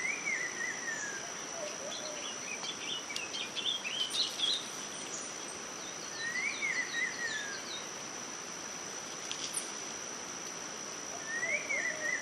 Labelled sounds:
Slate-colored Grosbeak (Saltator grossus)
- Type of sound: song